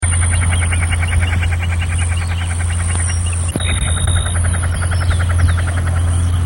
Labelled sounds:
South American Snipe (Gallinago paraguaiae)
- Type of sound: call
- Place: Córrego Bebedouro, Patrocínio, Minas Gerais state, Brazil
- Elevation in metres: 1000
- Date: 2007-01-22 17:30